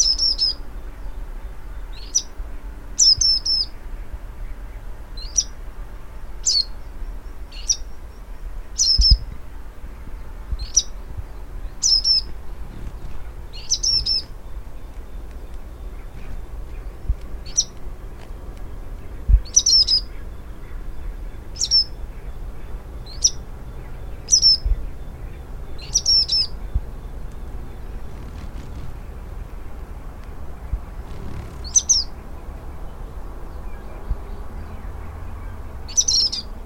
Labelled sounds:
Ochraceous-breasted Flycatcher (Nephelomyias ochraceiventris)
- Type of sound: dawn song